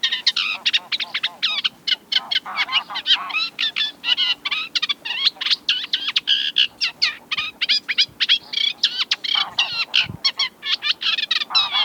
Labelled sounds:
Eurasian Reed Warbler (Acrocephalus scirpaceus)
- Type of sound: song